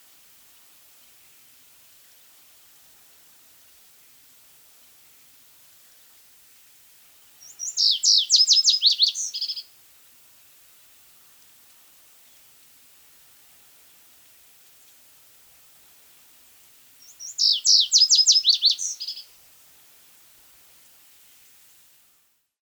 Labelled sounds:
Lazuli Bunting (Passerina amoena)
- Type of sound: song